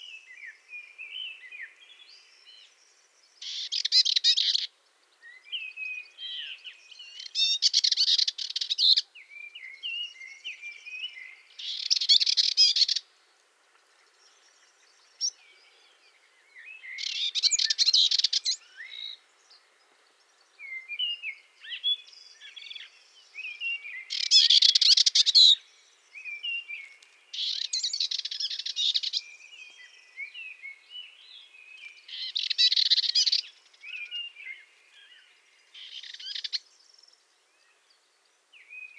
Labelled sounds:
Dartford Warbler (Curruca undata)
- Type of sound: song